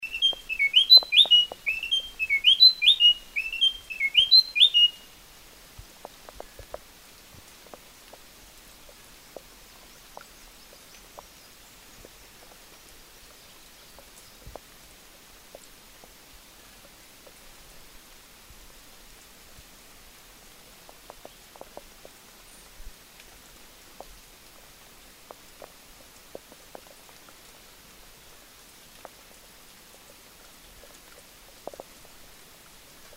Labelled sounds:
Munchique Wood Wren (Henicorhina negreti)
- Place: El Carmen. Choco, Colombia
- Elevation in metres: 2200
- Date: 2011-02-08 12:20